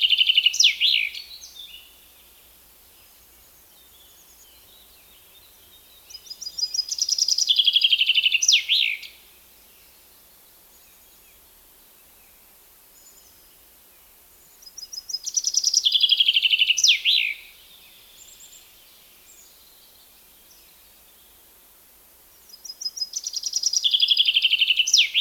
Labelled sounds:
Common Chaffinch (Fringilla coelebs)
- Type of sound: song